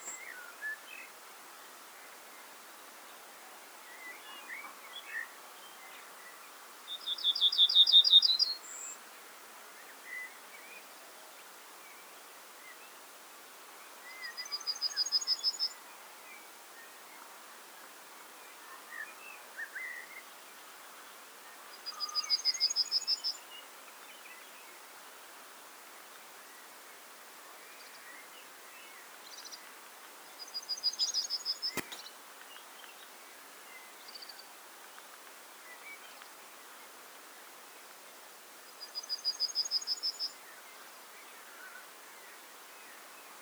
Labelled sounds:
Yellowhammer (Emberiza citrinella)
- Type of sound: song